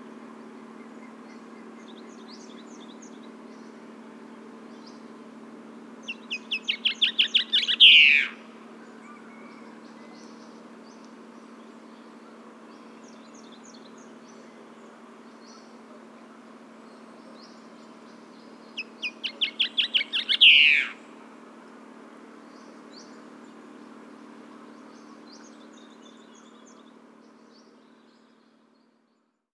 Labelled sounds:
Tenerife Blue Chaffinch (Fringilla teydea)
- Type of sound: song